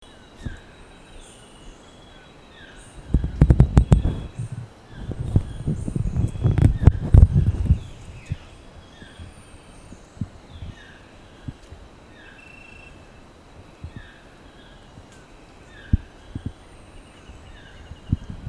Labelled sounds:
Yellow-throated Toucan (Ramphastos ambiguus)
- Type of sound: call
- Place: Reserva Biologica Colonso-Chalupas, Ecuador
- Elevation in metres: 1450
- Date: 2017-06-22 07:00